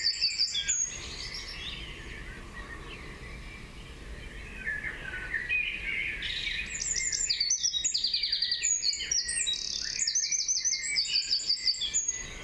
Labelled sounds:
Eurasian Wren (Troglodytes troglodytes)
- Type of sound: song